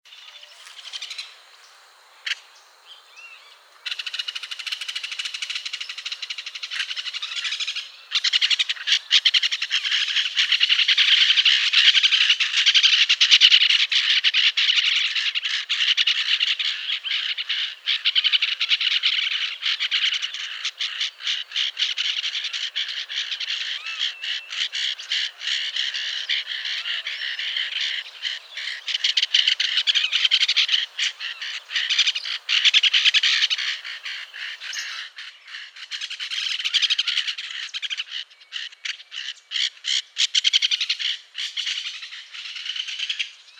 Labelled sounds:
Ringed Kingfisher (Megaceryle torquata)
- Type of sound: call
- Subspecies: torquata
- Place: nr Puerto Arista, Chiapas, Mexico
- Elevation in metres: 10
- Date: 2015-03-30 07:02
- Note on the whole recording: same two males and one female in looping, following flight, interacting, one returning to perch; interval altered at 0:51, again in flight